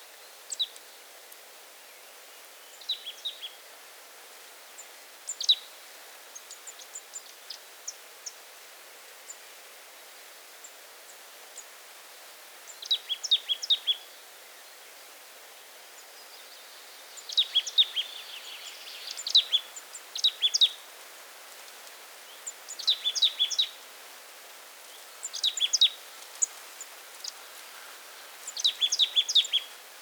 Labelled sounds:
Marsh Tit (Poecile palustris)
- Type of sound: song